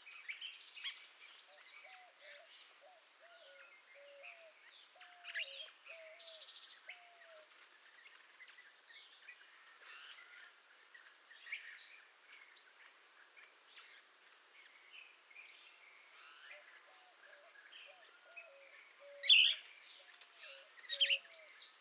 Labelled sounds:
Cassin's Vireo (Vireo cassinii)
- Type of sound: song